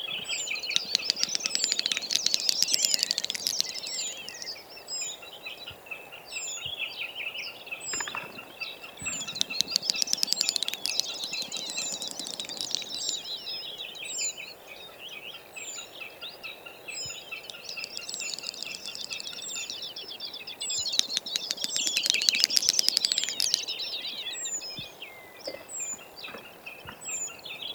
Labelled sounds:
Great Snipe (Gallinago media)
- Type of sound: lekking display male